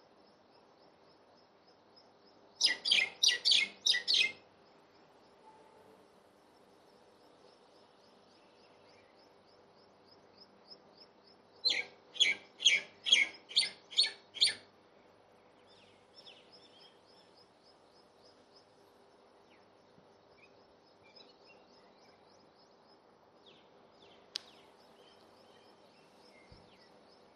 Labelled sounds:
Common Myna (Acridotheres tristis)